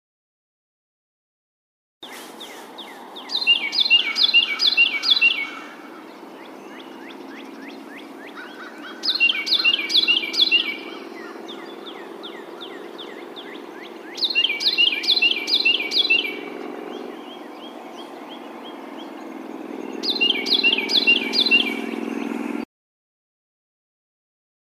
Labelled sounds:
Carolina Wren (Thryothorus ludovicianus)
- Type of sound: dawn song, song
- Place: City of Jamestown, Chautauqua County, New York, United States
- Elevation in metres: 460
- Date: 2023-04-13 07:00